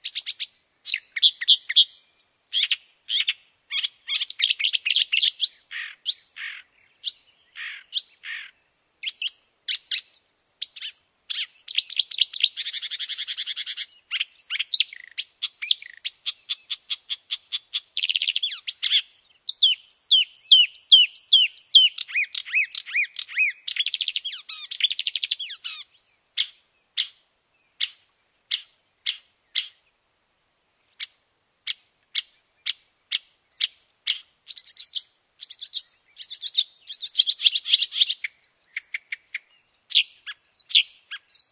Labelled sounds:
Marsh Warbler (Acrocephalus palustris)